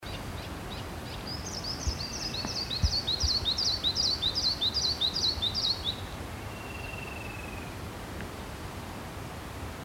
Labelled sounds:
Red-collared Myzomela (Myzomela rosenbergii)
- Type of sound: song
- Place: 7 corners, near Tari Gap, Southern Highlands, Papua New Guinea
- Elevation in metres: 2680
- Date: 2006-12-26 18:05
- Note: ID? Not seen. Tape ref. A 252-254